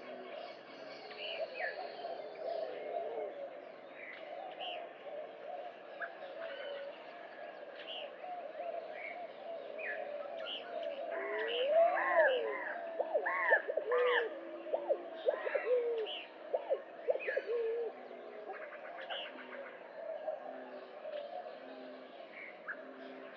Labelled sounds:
Red-billed Pigeon (Patagioenas flavirostris)